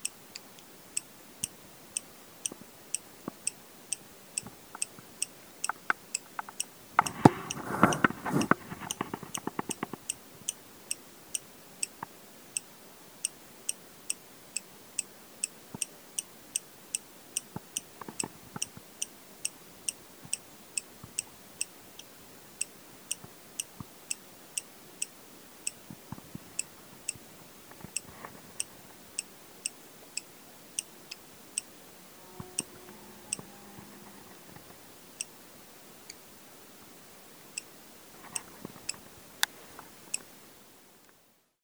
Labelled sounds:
Purple-throated Sunangel (Heliangelus viola)
- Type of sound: call